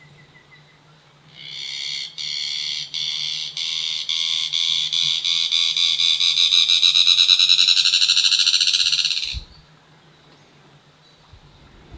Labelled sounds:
Fire-tufted Barbet (Psilopogon pyrolophus)
- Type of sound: song
- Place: Cameron Highlands (near Tanah Rata), Pahang, Malaysia
- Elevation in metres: 1500
- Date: 2019-03-04 14:00
- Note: The Fire-tufted Barbet (Psilopogon pyrolophus) has always interested me with its unique cicada-like song or advertising-call. I had been keen to get a good recording and ‘dissect’ the song. The sonogram and waveform show one song recording, enlarged to give some idea of its make-up and content. Much of the analysis was done using Audacity software to enlarge the waveform for detailed counting and duration and Raven Pro for better visualisation. This particular song lasting 8 seconds; HBW 2019 says 3-8 seconds long, so this is a good size call to work with. The call is a bit softer at the start and then increases volume to reach a crescendo with a quick/brief decline at the end. It starts with a slower tempo/speed and picks up as it goes along. At the beginning the tempo is 1.6 notes per second (5 notes in 3.2 seconds) and at the end 16.7 notes per second (5 notes in 0.3 seconds). The space between call segments also shortens. This gives the classical ‘hurry’ that this advertising-call conveys. This call was made up of 47 segments (I will call these segments rather than notes to avoid confusion). Each of the 47 segments is actually made up of many more notes that gives the rasping nature to the sound/call. The segments start with larger number of notes and as the tempo pick up has smaller numbers. My counts give notes numbers from start to finish as: 55, 51, 44, 38, 33, 30, 23, 21, 18, 17, 15, 10, 10, 11, 9, 8, 8, 7, 7, 7, 6, 6, 6, 6, 6, 6, 6, 5, 5, 5, 5, 5, 5, 4, 4, 4, 4, 4, 4, 4, 3, 3, 3, 3, 3, 3, 3. The bird largely kept a steady decline in note number per segment except for one occasion